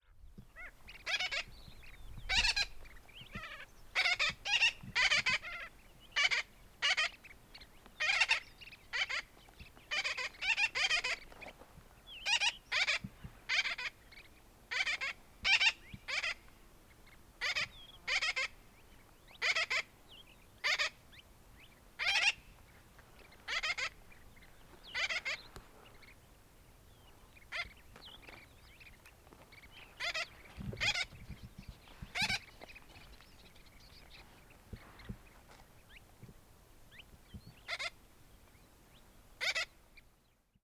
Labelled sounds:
Gull-billed Tern (Gelochelidon nilotica)
- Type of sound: alarm call
- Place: Jeryan Ecocentre, Uzbekistan
- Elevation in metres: 220
- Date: 2019-06-02 16:00